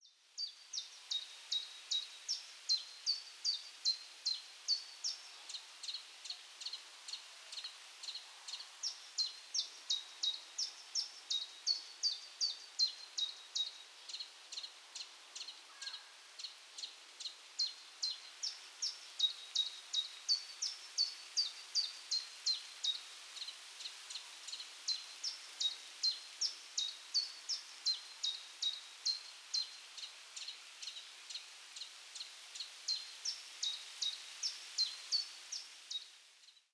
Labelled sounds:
Common Chiffchaff (Phylloscopus collybita)
- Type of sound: song
- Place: Tychy, Tychy, śląskie, Poland
- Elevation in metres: 260
- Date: 2020-06-28 13:20